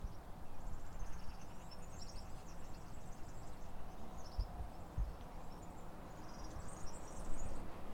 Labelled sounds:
European Serin (Serinus serinus)
- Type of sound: song
- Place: Tarragonès (near Cambrils), Tarragona, Catalunya, Spain
- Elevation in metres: 30
- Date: 2020-05-17 09:00